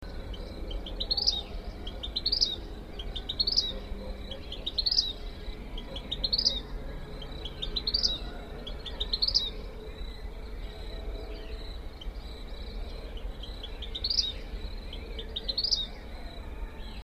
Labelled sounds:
Vermilion Flycatcher (Pyrocephalus obscurus)
- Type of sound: song
- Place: Oaxaca, San Augustin Etla, terreno de Golf, Mexico
- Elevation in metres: 1700
- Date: 2006-05-27 6:20
- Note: during night Was before set as PYrocephalus rubinus